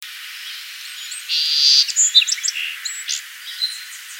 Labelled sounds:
Song Sparrow (Melospiza melodia)
- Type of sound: song
- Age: adult
- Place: Willamette Bluff, North Portland, Multnomah County, Oregon, United States
- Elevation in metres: 50
- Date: 2019-03-04 11:38